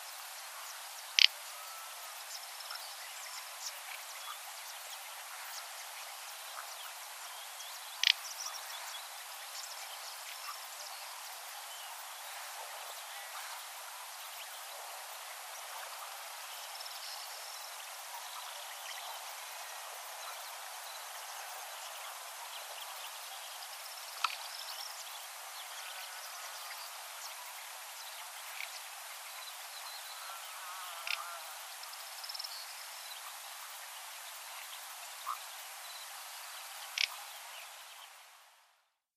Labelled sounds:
Little Bustard (Tetrax tetrax)
- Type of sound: song
- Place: Castro Verde, Castro Verde, Beja, Portugal
- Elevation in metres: 190
- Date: 2016-04-19 09:00
- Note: Display. Steppe-like grassland